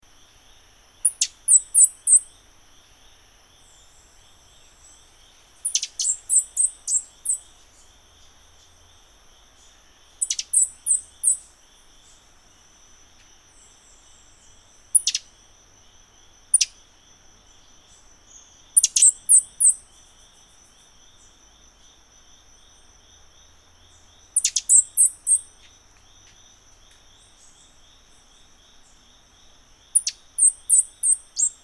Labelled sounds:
Fulvous-crested Tanager (Tachyphonus surinamus)
- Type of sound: call
- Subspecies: brevipes
- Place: Mirador de Lumbaqui, Sucumbios, Ecuador
- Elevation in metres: 850
- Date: 2011-07-25 14:30
- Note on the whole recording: natural vocalization; calls from a female bird